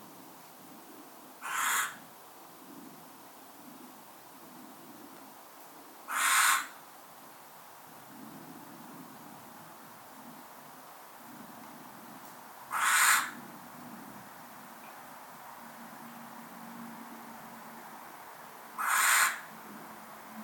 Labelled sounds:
Western Barn Owl (Tyto alba)